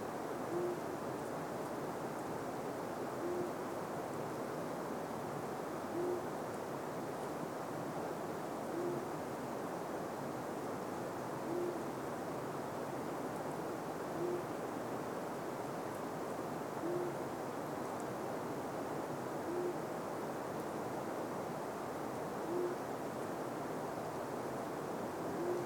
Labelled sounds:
Long-eared Owl (Asio otus)
- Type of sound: song